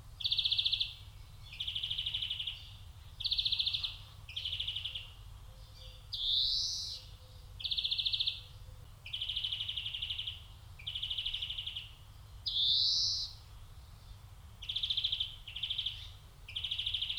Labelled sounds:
European Greenfinch (Chloris chloris)
- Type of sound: song